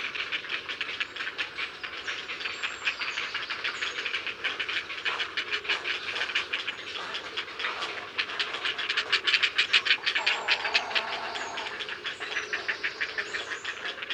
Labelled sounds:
Grey Heron (Ardea cinerea)
- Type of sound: call